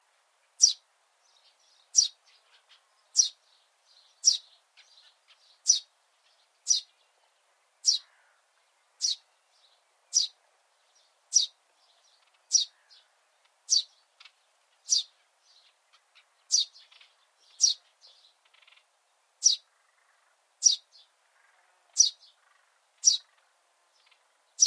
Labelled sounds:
Eurasian Tree Sparrow (Passer montanus)
- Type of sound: begging call
- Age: juvenile
- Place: Ried bei Kerzers, See, Fribourg, Switzerland
- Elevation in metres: 440
- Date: 2017-07-09 12:30